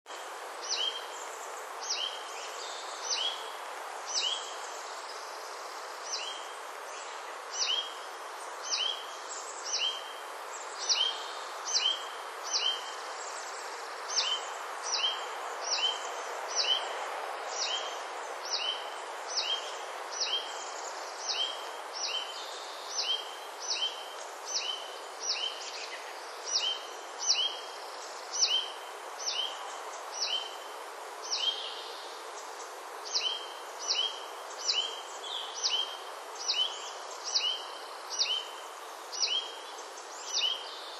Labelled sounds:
Hutton's Vireo (Vireo huttoni)
- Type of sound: song
- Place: Mount Douglas Park, Victoria, British Columbia, Canada
- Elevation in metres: 40
- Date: 2011-03-15 08:30